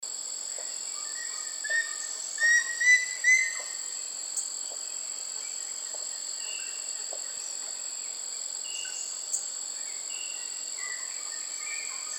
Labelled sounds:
Changeable Hawk-Eagle (Nisaetus cirrhatus)
- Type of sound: call
- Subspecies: vanheurni
- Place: Teupah Selatan, Kabupaten Simeulue, Aceh, Indonesia
- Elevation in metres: 60
- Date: 2019-08-31 09:47
- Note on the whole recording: Perched immature with white (slightly creamy) underparts and head with dark eye patch